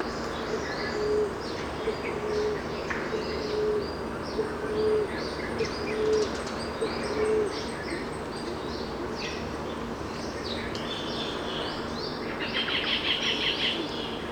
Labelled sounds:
Common Emerald Dove (Chalcophaps indica)
- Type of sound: song